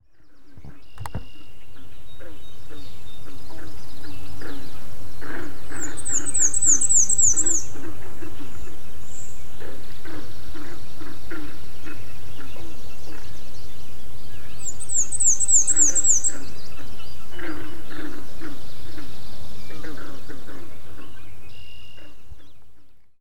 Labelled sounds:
Black-and-white Warbler (Mniotilta varia)
- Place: New Harmony Marsh, Rts 303-304, Canada
- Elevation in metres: 60
- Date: 2020-06-27 06:08